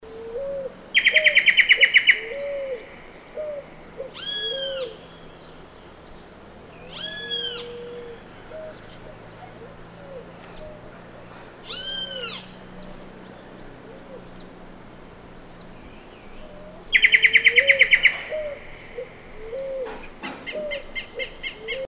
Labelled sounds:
Giant Antshrike (Batara cinerea)
- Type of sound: chamado
- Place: PE Intervales, Ribeirao Grande-SP, São Paulo, Brazil
- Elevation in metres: 950
- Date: 2017-03-23 16:50